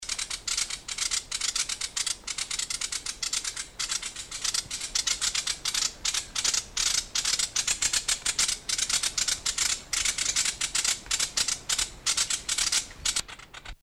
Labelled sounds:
Sepia-brown Wren (Cinnycerthia olivascens)
- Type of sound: alarm call
- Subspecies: olivascens
- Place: Colombia Finca Yerbabuenal (sobre Toche), canon del rio Toche, Tolima, Colombia
- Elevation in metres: 2400
- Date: 1998-06-22 17:13